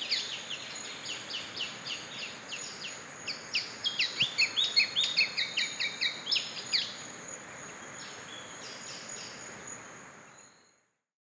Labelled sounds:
Brown-backed Honeyeater (Ramsayornis modestus)
- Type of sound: song